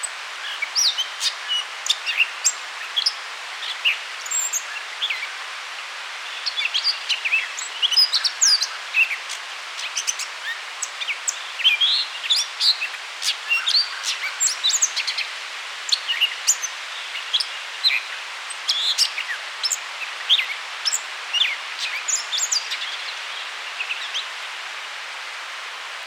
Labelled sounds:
Grey Catbird (Dumetella carolinensis)
- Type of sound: song